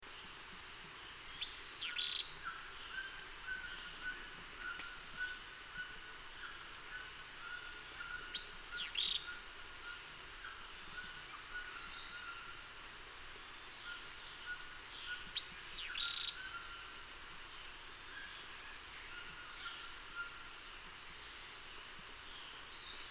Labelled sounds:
Orange-eyed Flatbill (Tolmomyias traylori)
- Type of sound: call, song
- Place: Yasuní Research Station, Parque Nacional Yasuní, Orellana, Ecuador
- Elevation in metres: 250
- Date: 2011-01-09 14:30